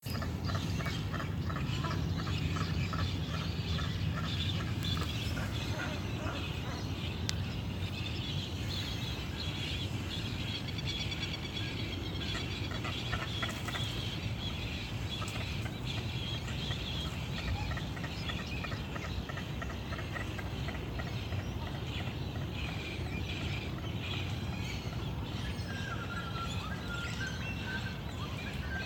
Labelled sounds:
Little Black Cormorant (Phalacrocorax sulcirostris)
- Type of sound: call
- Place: Royal Botanic Garden Sydney (near Sydney), Council of the City of Sydney, New South Wales, Australia
- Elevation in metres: 10
- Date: 2022-03-27 08:14